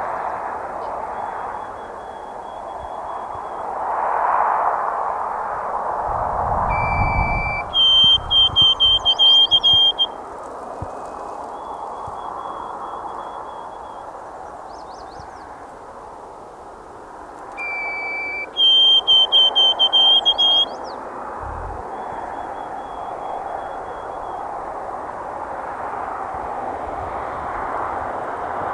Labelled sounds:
White-throated Sparrow (Zonotrichia albicollis)
- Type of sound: song